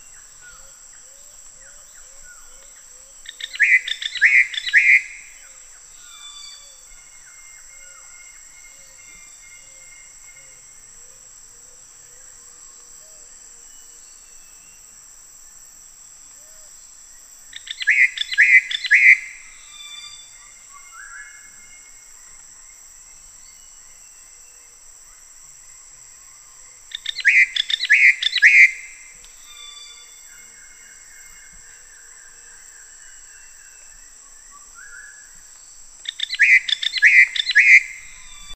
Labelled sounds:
Spangled Drongo (Dicrurus bracteatus)
- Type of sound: song